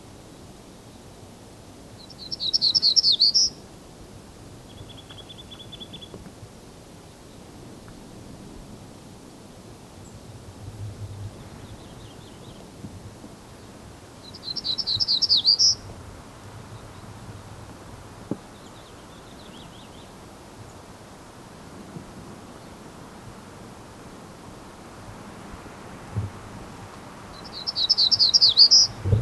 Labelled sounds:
Black-throated Grey Warbler (Setophaga nigrescens)
- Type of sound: song
- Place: Bear Canyon, Pima County, Arizona, United States
- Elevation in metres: 1800
- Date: 2020-04-06 09:27